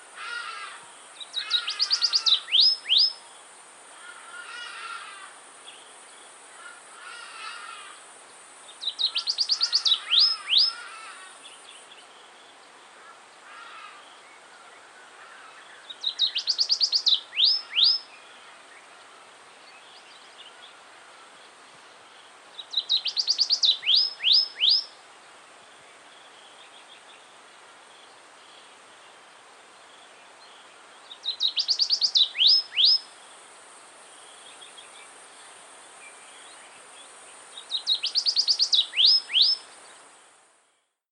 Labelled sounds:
Striped Pipit (Anthus lineiventris)
- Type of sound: song